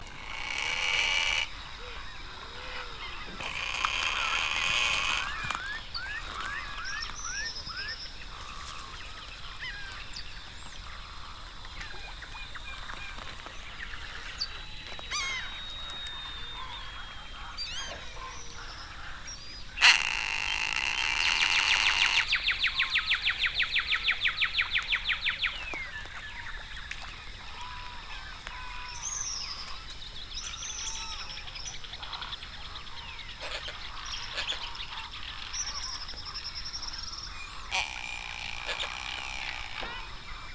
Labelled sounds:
Black-collared Hawk (Busarellus nigricollis)
- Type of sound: call
- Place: Transpantaneira, Mato Grosso, Brazil
- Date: 2005-07-28 07:00
- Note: ID certainty 100%. (Archiv. tape 376 side B track 1 seq. B)